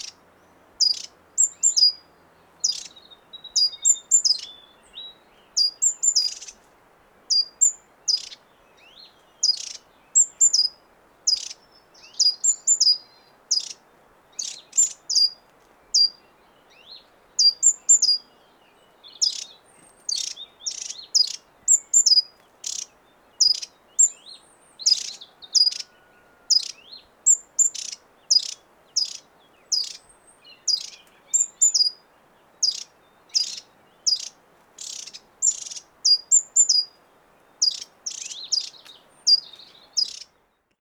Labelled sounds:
Coal Tit (Periparus ater)
- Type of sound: alarm call